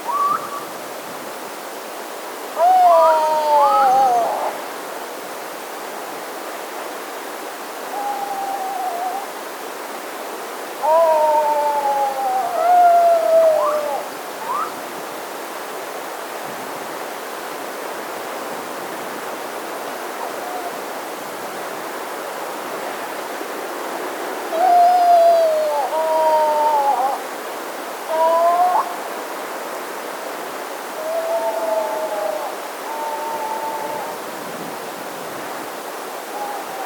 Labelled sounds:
Zino's Petrel (Pterodroma madeira)